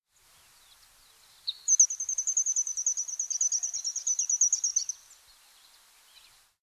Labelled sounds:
Rainbow Starfrontlet (Coeligena iris)
- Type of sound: call, chasing call
- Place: Celendin, Cajamarca, Peru
- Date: 2008-01-08 11:30
- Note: ID certainty 80%. (Archiv. tape 527 side A track 169 seq. A)